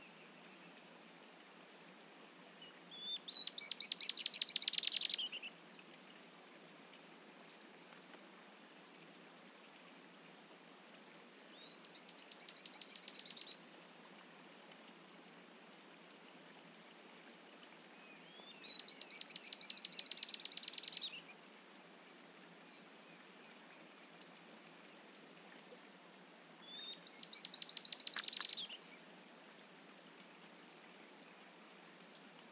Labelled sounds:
Itatiaia Spinetail (Asthenes moreirae)
- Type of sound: song